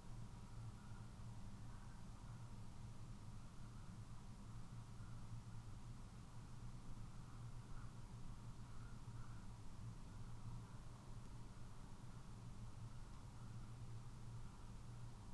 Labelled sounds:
Tawny Owl (Strix aluco)
- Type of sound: call